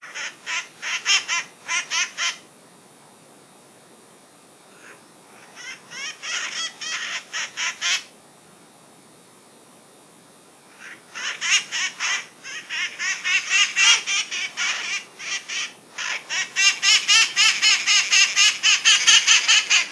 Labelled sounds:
Red-masked Parakeet (Psittacara erythrogenys)
- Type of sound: call
- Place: Kaloko-Honokohau NHP, Hawaii Co., Hawaii, United States
- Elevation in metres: 10
- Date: 2011-11-13 09:48
- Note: Recorded on Nikon Coolpix AW100 camera